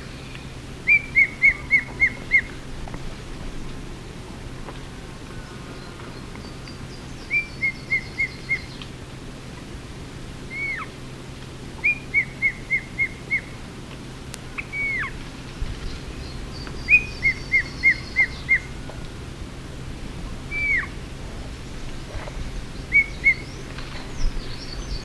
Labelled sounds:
Smoky Bush Tyrant (Myiotheretes fumigatus)